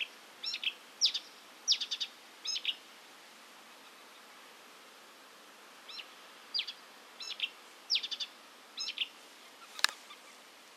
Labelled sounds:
Marsh Warbler (Acrocephalus palustris)
- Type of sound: song